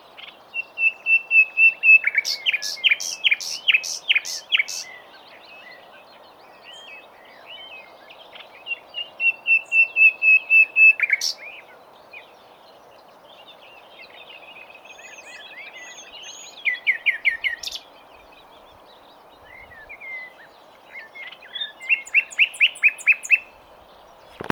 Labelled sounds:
Common Nightingale (Luscinia megarhynchos)
- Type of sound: song